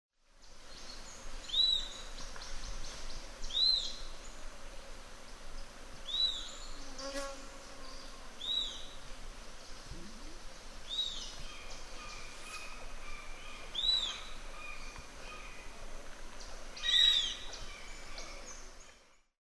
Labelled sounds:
Yellow-bellied Tyrannulet (Ornithion semiflavum)
- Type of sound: call
- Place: PN Yaxhá, Petén, Guatemala
- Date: 2024-02-20 09:00